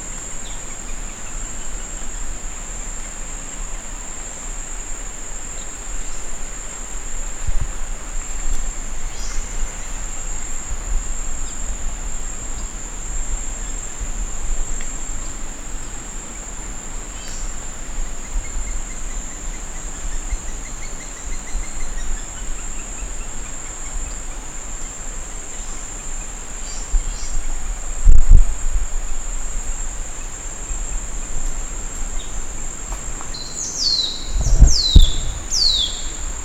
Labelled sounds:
White-throated Shrike-Tanager (Lanio leucothorax)
- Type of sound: song